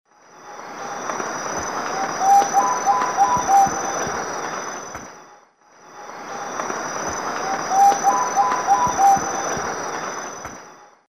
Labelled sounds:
Thrush-like Antpitta (Myrmothera campanisona)
- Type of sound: song
- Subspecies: signata
- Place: Napo: El Para, E of Archidona, Ecuador
- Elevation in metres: 750